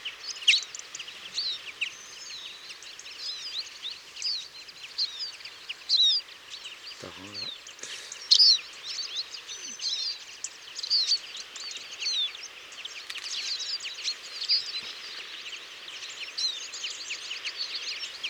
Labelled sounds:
Eurasian Siskin (Spinus spinus)
- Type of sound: Bird in migration, atypical hoarse call, flight call
- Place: Carolles, Manche, Normandie, France
- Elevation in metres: 40
- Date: 2021-10-23 09:00